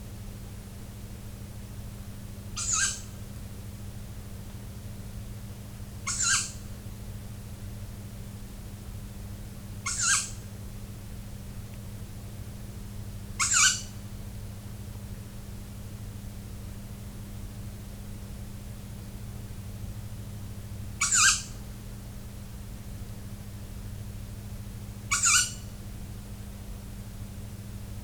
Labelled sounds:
Tawny Owl (Strix aluco)
- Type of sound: begging call